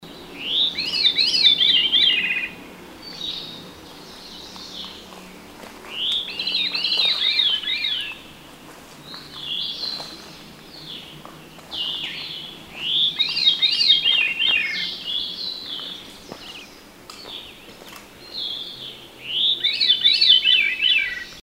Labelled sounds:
Veery (Catharus fuscescens)
- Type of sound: song
- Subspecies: fuscescens
- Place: Cherohala Skyway, North River Rd, Cherokee National Forest, North Carolina, United States
- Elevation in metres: 1500
- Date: 2012-06-04
- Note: Several birds in deciduous forest